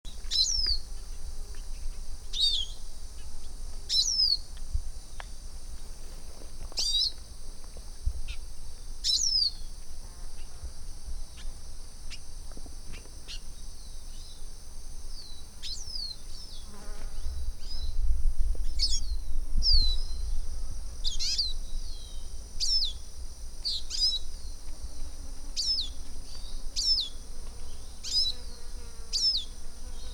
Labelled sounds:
Black-headed Siskin (Spinus notatus)
- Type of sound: song
- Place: near Tlanchinol, Hidalgo, Mexico
- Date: 2006-01-02 8:30